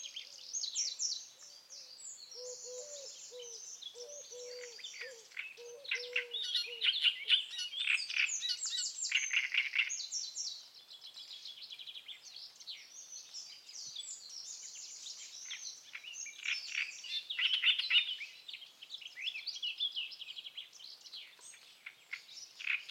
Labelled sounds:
Great Reed Warbler (Acrocephalus arundinaceus)
- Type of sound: song